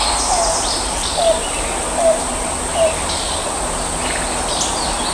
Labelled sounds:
Yellow-billed Cuckoo (Coccyzus americanus)
- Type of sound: call
- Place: Hassayampa River Preserve, Wickenburg, Maricopa County, Arizona, United States
- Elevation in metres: 600
- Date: 2017-08-22 17:30